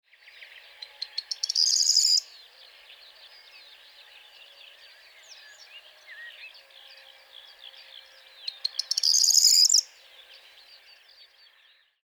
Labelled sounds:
Corn Bunting (Emberiza calandra)
- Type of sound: song
- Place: Przasnysz, przasnyski, mazowieckie, Poland
- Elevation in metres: 110
- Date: 2014-05-20 07:00